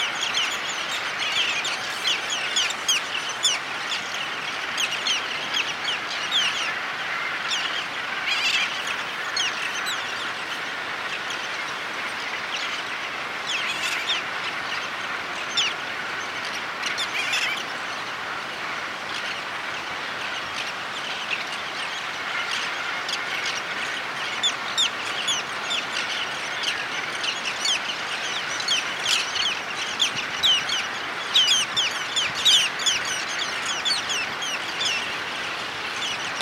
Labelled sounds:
Antarctic Tern (Sterna vittata)